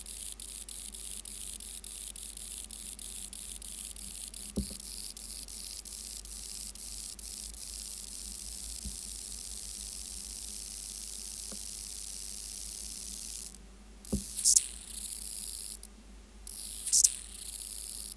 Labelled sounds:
Chorthippus karelini
- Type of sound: courtship song